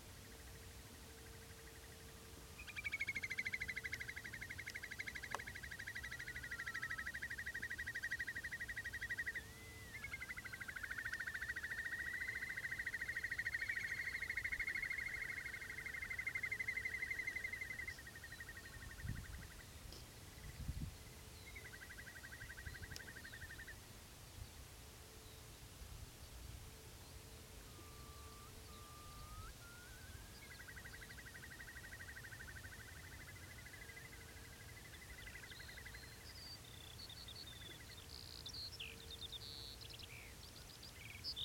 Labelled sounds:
Eurasian Whimbrel (Numenius phaeopus)
- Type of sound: song